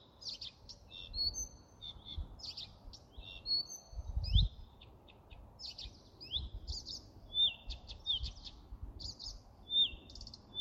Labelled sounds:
Blyth's Reed Warbler (Acrocephalus dumetorum)
- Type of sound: song